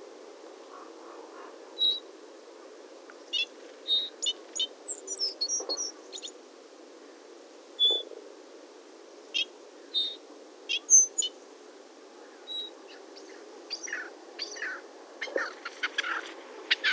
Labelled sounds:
Corsican Finch (Carduelis corsicana)